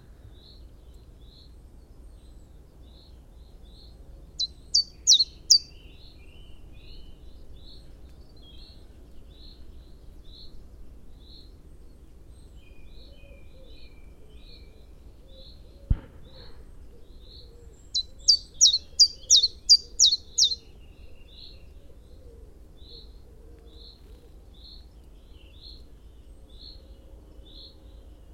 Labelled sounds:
Common Chiffchaff (Phylloscopus collybita)
- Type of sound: song